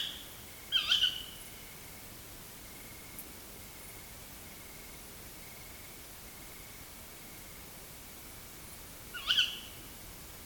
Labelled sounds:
Tawny Owl (Strix aluco)
- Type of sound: call